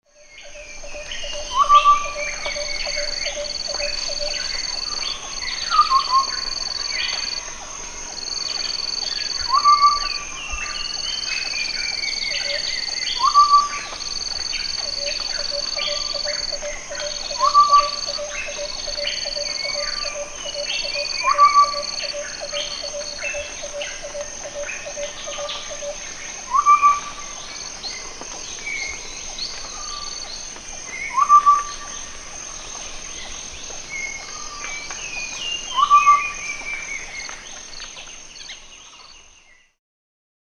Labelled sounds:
Sunda Scimitar Babbler (Pomatorhinus bornensis)
- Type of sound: song
- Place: Borneo Rainforest Lodge, Sabah, Borneo, Malaysia
- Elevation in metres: 240